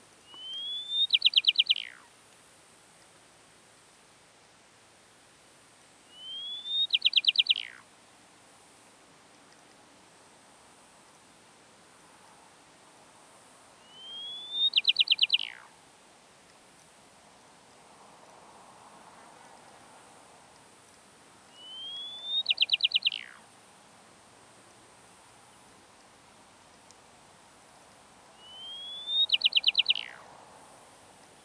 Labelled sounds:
African Rock Pipit (Anthus crenatus)
- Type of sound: song
- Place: Wodehouse Trail, Golden Gate Highlands National Park, Thabo Mofutsanyane, Free State, South Africa
- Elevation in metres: 2200
- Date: 2018-12-19 08:00
- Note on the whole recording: A bird singing from rocky grassland near the edge of a cliff